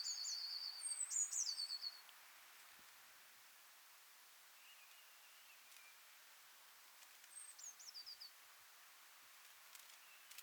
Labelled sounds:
Eurasian Blue Tit (Cyanistes caeruleus)